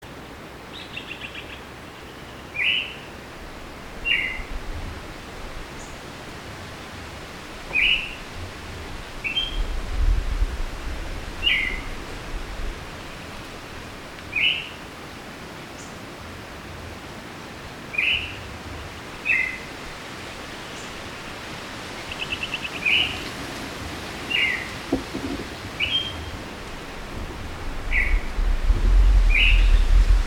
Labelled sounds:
Red-legged Thrush (Turdus plumbeus)
- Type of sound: song, full song
- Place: Puerto Plata, Dominican Republic
- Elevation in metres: 60
- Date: 2015-01-24 13:30